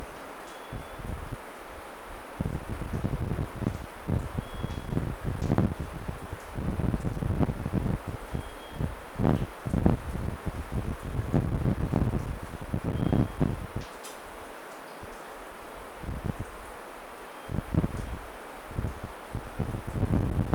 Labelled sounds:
White's Thrush (Zoothera aurea)
- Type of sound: song
- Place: Taiwan, Chiayi County, Taiwan Province
- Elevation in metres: 3400
- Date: 2018-05-23 04:25